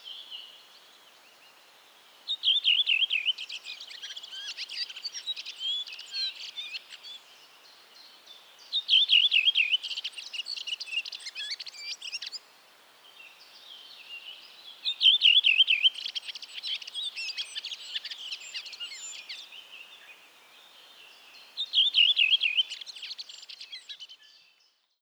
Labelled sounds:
Redwing (Turdus iliacus)
- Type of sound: song